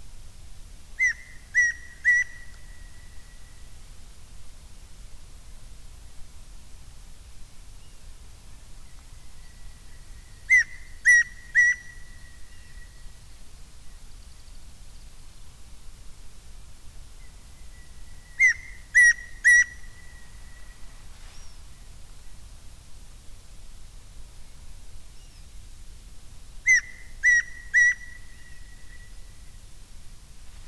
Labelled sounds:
Tawny Antpitta (Grallaria quitensis)
- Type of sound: song